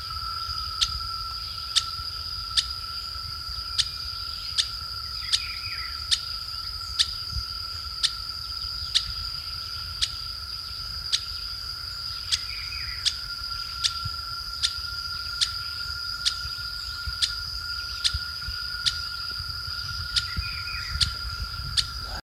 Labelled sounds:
Streaked Flycatcher (Myiodynastes maculatus)
- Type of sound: call